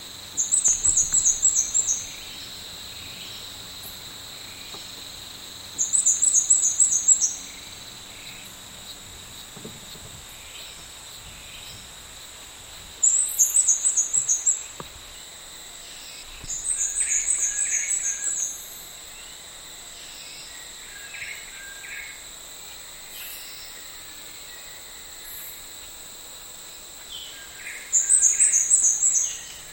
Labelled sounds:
Orange-bellied Flowerpecker (Dicaeum trigonostigma)
- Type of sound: call, drumming, song
- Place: Menanggol tributary, Lower Kinabatangan River, Sabah, Borneo, Malaysia
- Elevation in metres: 10
- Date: 2013-08-21 08:00